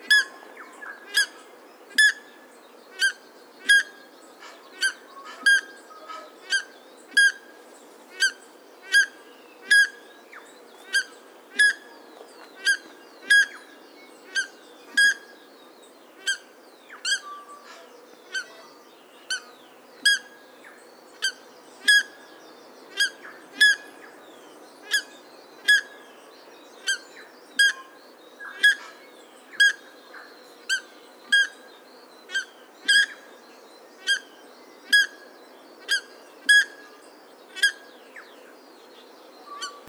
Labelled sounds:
Australasian Swamphen (Porphyrio melanotus)
- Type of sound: call